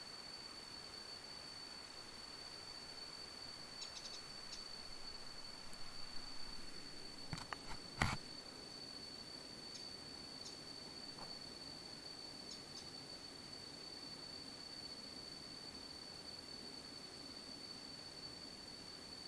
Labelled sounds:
Tablas Fantail (Rhipidura sauli)
- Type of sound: masl call